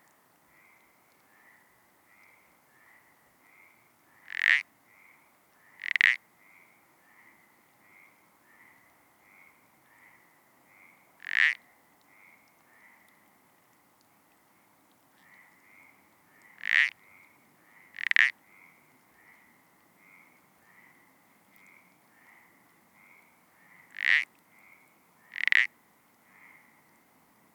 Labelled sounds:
Parsley Frog (Pelodytes punctatus)
- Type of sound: advertisement call